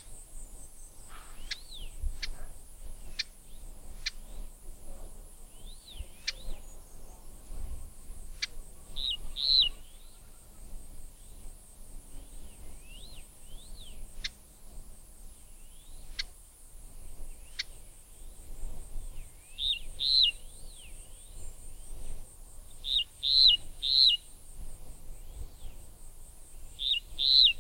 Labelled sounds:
Javan Bush Warbler (Locustella montis)
- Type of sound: call, song
- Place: Gunung Ijen, Indonesia
- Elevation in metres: 1900
- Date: 2016-11-03 08:30